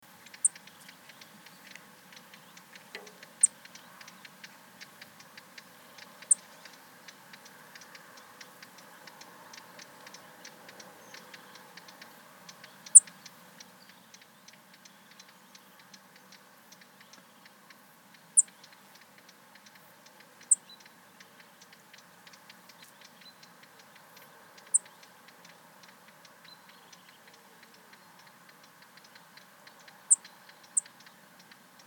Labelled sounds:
Cirl Bunting (Emberiza cirlus)
- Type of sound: call
- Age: juvenile
- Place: Forêt Domaniale des Trois Pignons (near Arbonne-la-Forêt), Seine-et-Marne, Île-de-France, France
- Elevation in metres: 70
- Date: 2013-09-04 10:30
- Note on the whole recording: A dependent juvenile perched. Dependent but will be soon independent. This call is not begging call. It's now quite like the adult call (see XC147098 for exemple), but still a little longer. Not the same juvenile than XC147099